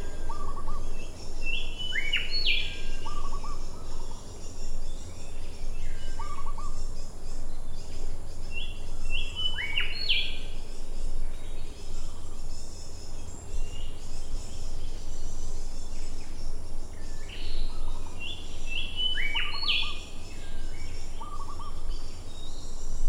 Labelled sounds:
Mangrove Whistler (Pachycephala cinerea)
- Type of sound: song